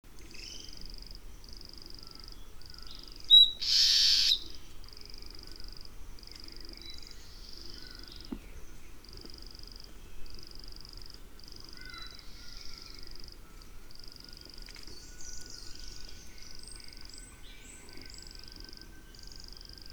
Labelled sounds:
Ochre-rumped Antbird (Drymophila ochropyga)
- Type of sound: song
- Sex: male
- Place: Boa Nova, BA - wet forest, Brazil
- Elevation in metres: 700
- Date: 2001-11-08 06:43
- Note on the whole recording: humid forest - in bamboo